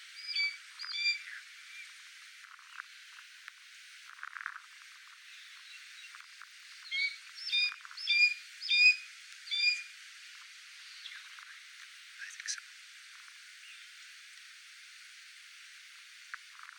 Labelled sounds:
Red-tailed Hawk (Buteo jamaicensis)